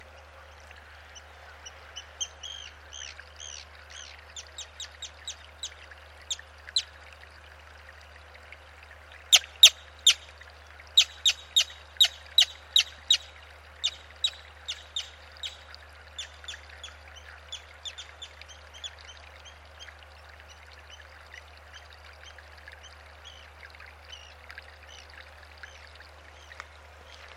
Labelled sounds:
Arctic Tern (Sterna paradisaea)
- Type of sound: call, flight call
- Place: Ny-Ålesund, Svalbard, Norway
- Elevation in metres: 10
- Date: 2014-07-07 21:00
- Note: Zoom H6 Telinga stereo Breeding birds